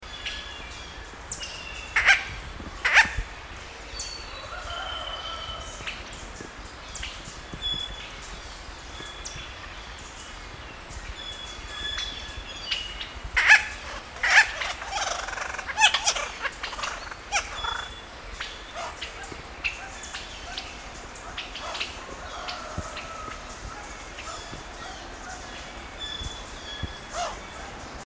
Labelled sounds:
Cuban Green Woodpecker (Xiphidiopicus percussus)
- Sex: female, male
- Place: Soroa, Artemisa, Cuba
- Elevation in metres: 220
- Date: 2018-01-07 07:00
- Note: Pair foraging